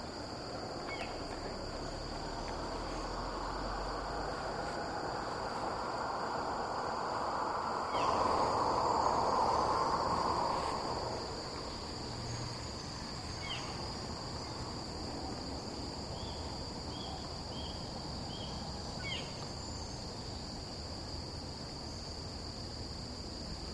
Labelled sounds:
Barred Cuckooshrike (Coracina lineata)
- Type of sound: call